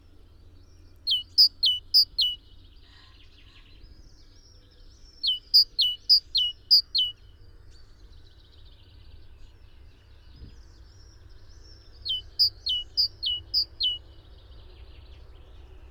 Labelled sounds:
Great Tit (Parus major)
- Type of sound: song
- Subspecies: newtoni
- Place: Ryedale District (near Helperthorpe), North Yorkshire, England, United Kingdom
- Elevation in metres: 80
- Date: 2018-03-14 05:02